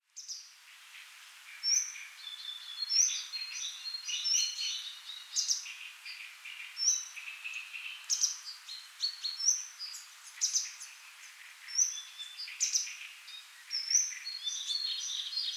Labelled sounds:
Grey Wagtail (Motacilla cinerea)
- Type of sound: call, song
- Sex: male
- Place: Gmina Długołęka (near Mirków), wrocławski, Województwo dolnośląskie, Poland
- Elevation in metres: 130
- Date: 2017-04-30 15:30
- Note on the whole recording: High and low pass filter, noise reduction